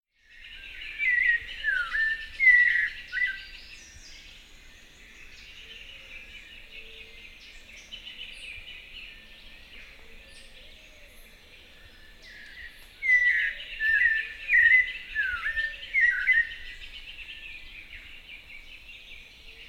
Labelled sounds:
White-necked Thrush (Turdus albicollis)
- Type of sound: song
- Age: adult
- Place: Parque Natural Augusto Rushi, São José dos Campos, SP, Brazil
- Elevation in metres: 750
- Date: 2011-11-06 07:00
- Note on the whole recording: Gravado em um fragmento de floresta atlântica com 650 hec. em floresta secundária em estágio avancado de desenvolvimento